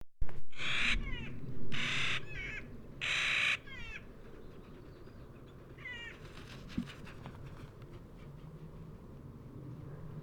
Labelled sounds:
Clark's Nutcracker (Nucifraga columbiana)
- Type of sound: song
- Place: Grand Canyon Village, Coconino County, Arizona, United States
- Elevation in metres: 2200
- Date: 2018-05-24 08:00
- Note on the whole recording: Día nublado, bosque de Juniper